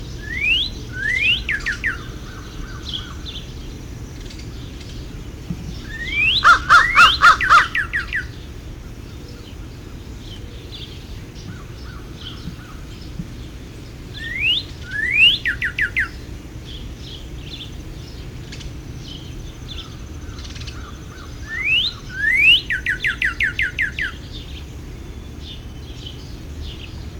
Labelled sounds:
Northern Cardinal (Cardinalis cardinalis)
- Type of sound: song
- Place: Chatham, Barnstable County, Massachusetts, United States
- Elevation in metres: 10
- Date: 2001-08-06
- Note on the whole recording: Northern cardinal ... not filtered ... parabolic ... downloaded as mono ... noisy background